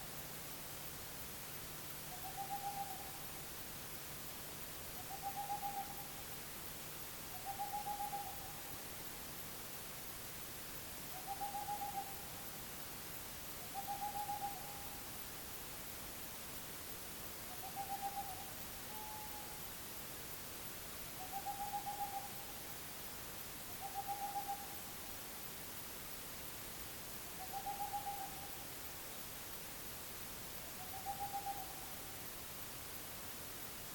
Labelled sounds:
Boreal Owl (Aegolius funereus)